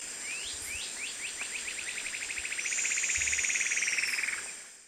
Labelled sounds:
Cinereous Antshrike (Thamnomanes caesius)
- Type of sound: song
- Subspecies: glaucus
- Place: Saül, French Guiana
- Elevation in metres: 220
- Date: 2017-08-25 17:00
- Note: In an understorey mixed flock